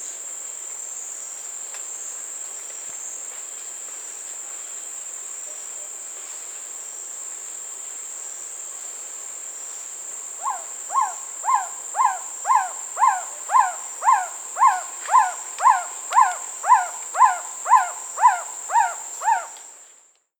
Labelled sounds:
Black-tailed Trogon (Trogon melanurus)
- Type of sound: song